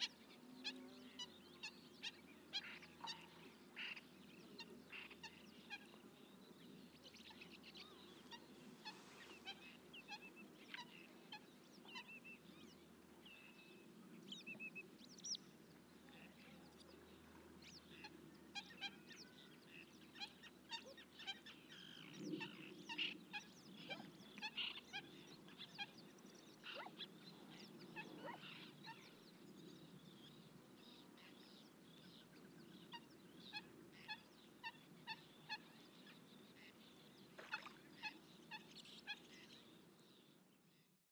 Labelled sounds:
Black-winged Stilt (Himantopus himantopus)
- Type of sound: call